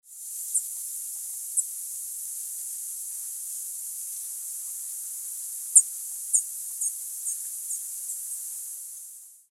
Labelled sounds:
Grey-throated Warbling Finch (Microspingus cabanisi)
- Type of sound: song
- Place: SF de Paula, Rio Grande do Sul, Brazil
- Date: 2007-06-07